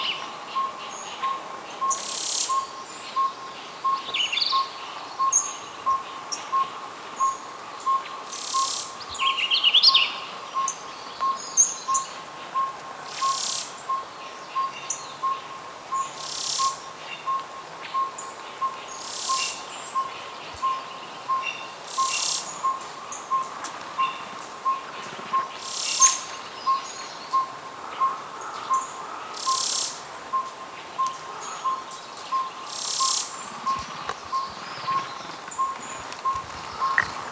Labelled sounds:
Mountain Pygmy Owl (Glaucidium gnoma)
- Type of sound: song
- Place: Barranca Rancho Liebre, Sinaloa, Mexico
- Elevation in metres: 1900
- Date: 2002-04-03 07:00
- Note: ID certainty 70%. (Archiv. tape 145 side B track 24 seq. B)